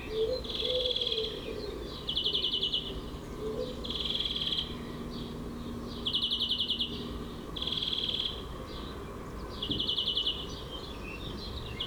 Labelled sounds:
European Greenfinch (Chloris chloris)
- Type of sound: song